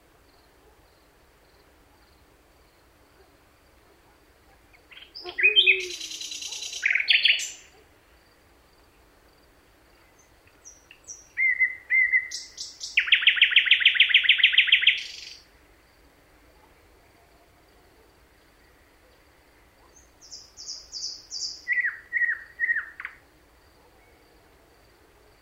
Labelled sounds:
Common Nightingale (Luscinia megarhynchos)
- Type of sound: song